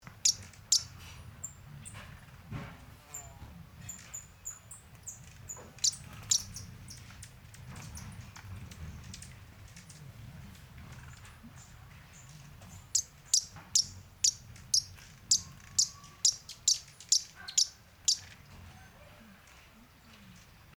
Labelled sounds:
Sparkling Violetear (Colibri coruscans)
- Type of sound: call
- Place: RNA El Dorado, Sierra de Santa Marta, Magdalena, Colombia
- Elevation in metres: 2000
- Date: 2019-10-21 14:00
- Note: About 2m away in cloud forest near hummingbird feeders